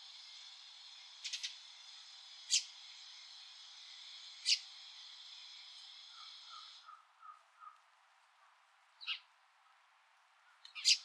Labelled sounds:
Eurasian Tree Sparrow (Passer montanus)